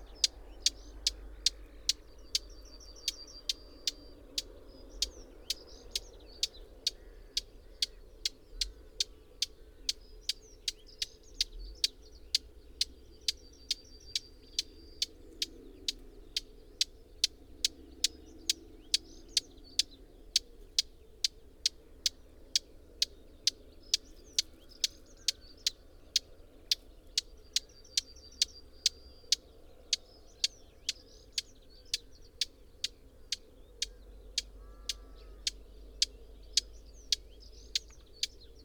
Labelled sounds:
Lesser Whitethroat (Curruca curruca)
- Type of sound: call